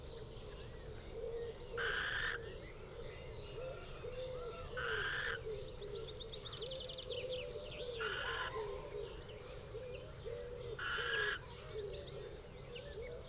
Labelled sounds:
Little Owl (Athene noctua)
- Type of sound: call
- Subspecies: vidalii
- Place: Ryedale District, (near Helperthorpe), North Yorkshire, England, United Kingdom
- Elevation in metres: 70
- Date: 2019-04-22 05:37